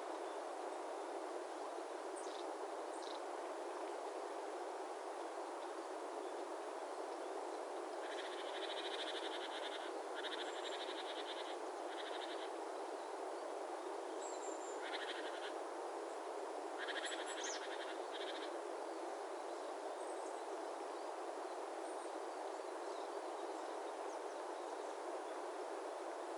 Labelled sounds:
Long-tailed Tit (Aegithalos caudatus)